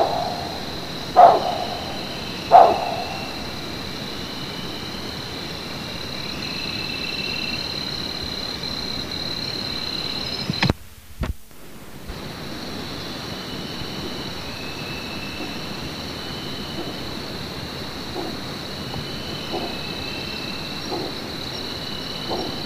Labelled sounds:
Wallace's Scops Owl (Otus silvicola)